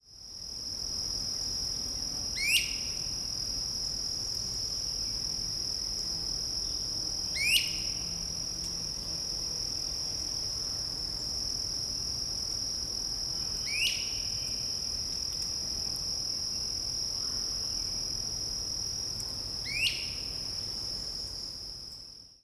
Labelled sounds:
Great Crested Flycatcher (Myiarchus crinitus)
- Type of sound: call
- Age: adult
- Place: Parish Governing Authority District 5 (near Washington), St. Landry Parish, Louisiana, United States
- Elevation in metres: 10
- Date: 2021-04-05 10:46
- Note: Calling from canopy in bottomland hardwood forest